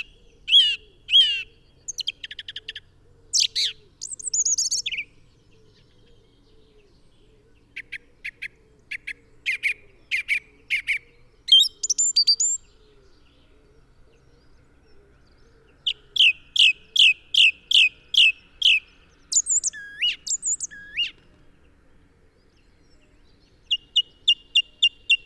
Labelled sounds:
Song Thrush (Turdus philomelos)
- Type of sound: song